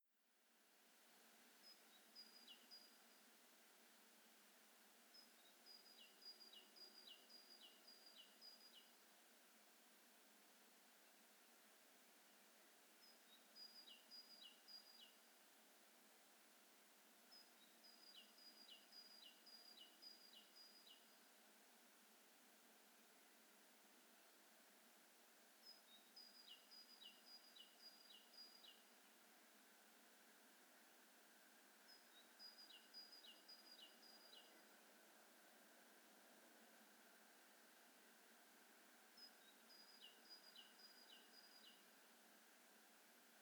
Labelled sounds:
Great Tit (Parus major)
- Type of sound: song
- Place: Tychy Hetmańska (near Tychy), Tychy, śląskie, Poland
- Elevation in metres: 260
- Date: 2019-06-10 03:30
- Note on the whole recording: Nocturnal recording in the city, high pass filter 2400 Hz 6 dB, ZOOM H1